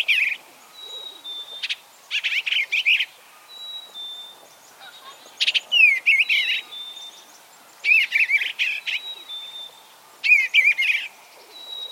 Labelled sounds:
Eastern Bluebird (Sialia sialis)
- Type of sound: song